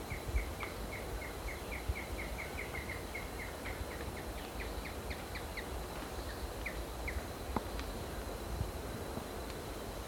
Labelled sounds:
Tyrannine Woodcreeper (Dendrocincla tyrannina)
- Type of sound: song